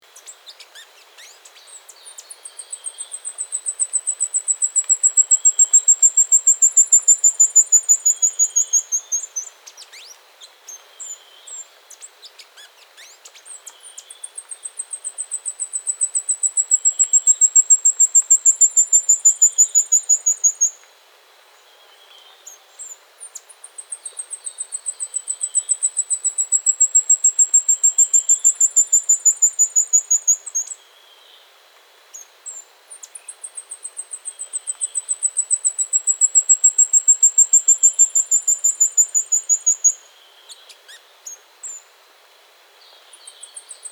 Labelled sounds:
Indigo Flowerpiercer (Diglossa indigotica)
- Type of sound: song
- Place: Road to San Jose del Palmar, Serrania de las Paraguas, Choco, Colombia
- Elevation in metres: 1750
- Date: 2008-07-31 06:45